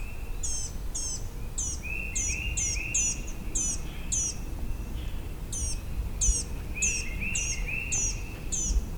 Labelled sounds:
Blue-grey Gnatcatcher (Polioptila caerulea)
- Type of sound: call
- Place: Lawrence Woods SNP, United States
- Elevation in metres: 320
- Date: 2018-05-06 13:00
- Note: Natural vocalizations from the tree with the nest cavity. Same bird as XC417992